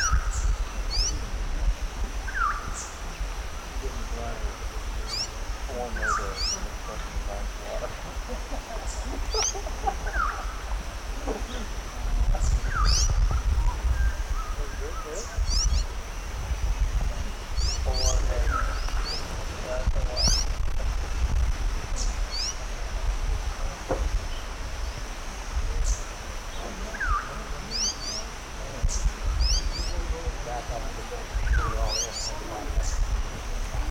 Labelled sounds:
Papuan White-eye (Zosterops novaeguineae)
- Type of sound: call